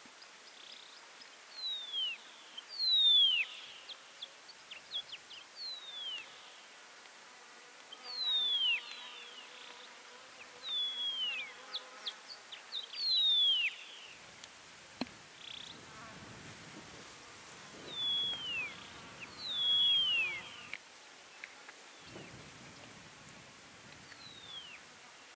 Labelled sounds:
Eastern Long-billed Lark (Certhilauda semitorquata)
- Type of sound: song